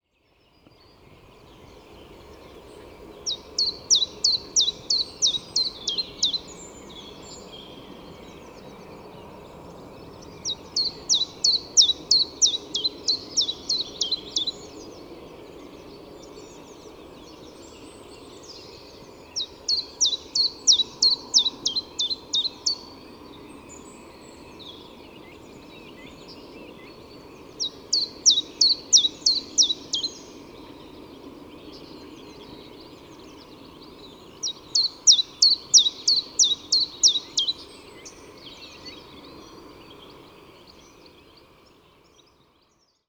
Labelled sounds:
Common Chiffchaff (Phylloscopus collybita)
- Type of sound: aberrant, song
- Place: Sandemar, Sweden
- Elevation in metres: 10
- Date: 2023-04-23 06:30